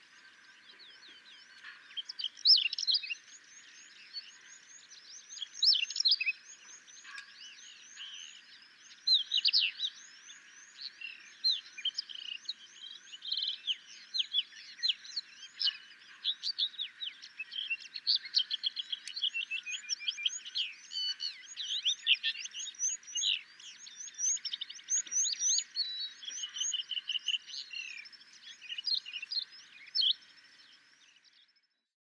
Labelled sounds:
Sykes's Lark (Galerida deva)
- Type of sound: song